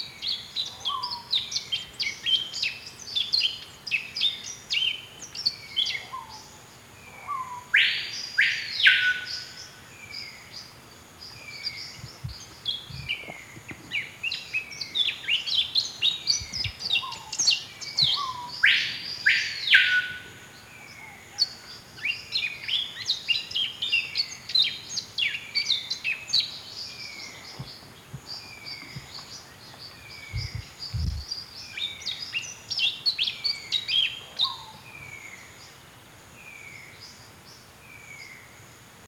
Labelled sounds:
Orange-throated Tanager (Wetmorethraupis sterrhopteron)
- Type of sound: song